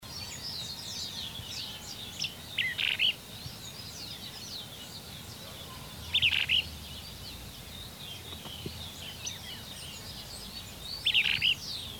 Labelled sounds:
Small-billed Elaenia (Elaenia parvirostris)
- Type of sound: dawn song
- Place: Salta: Vaqueros, 12 km N Salta, Argentina
- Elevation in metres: 1290
- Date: 2015-01-28 06:35
- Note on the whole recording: Shrubbery along dry river bed in semi-humid area. Different individual